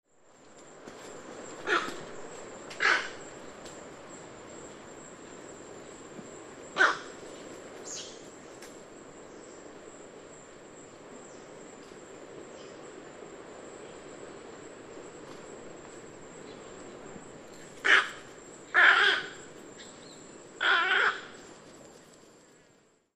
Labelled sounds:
Pacific Reef Heron (Egretta sacra)
- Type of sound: call
- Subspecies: sacra
- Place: Caqalai Island, Fiji
- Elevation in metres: 1
- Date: 2012-06-12 16:04
- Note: Natural vocalisation. Calls from the top of a palm tree. Possibly breeding birds.Recording equipment: Telinga Pro 7 stereo dat mic, sound devices 702